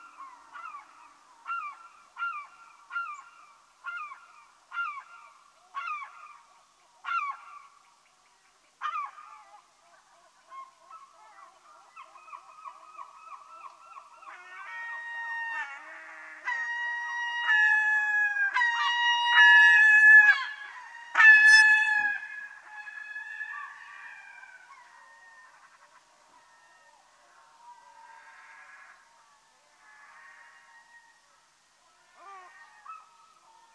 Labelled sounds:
European Herring Gull (Larus argentatus)
- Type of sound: call
- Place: Straumsbukta SNI, Norway
- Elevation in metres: 15
- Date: 2013-04-13 05:30
- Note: Telinga PIP Stereo and Zoom H4n on all night Bird flying off at end of recording, sitting on snow